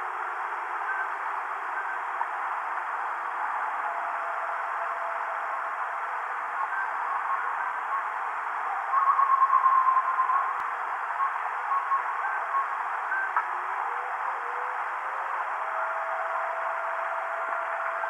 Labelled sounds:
Collared Owlet (Taenioptynx brodiei)
- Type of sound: song